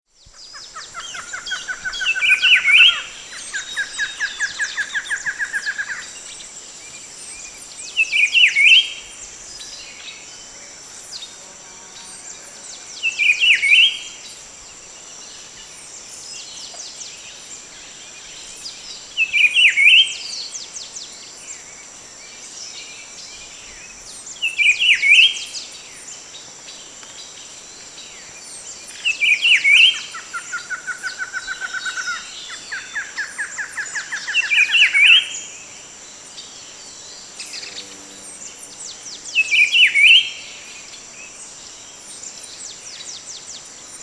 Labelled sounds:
Rufous-browed Peppershrike (Cyclarhis gujanensis)
- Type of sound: song
- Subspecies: gujanensis
- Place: Roura, Cacao, bourg, French Guiana
- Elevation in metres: 19
- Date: 2010-07-05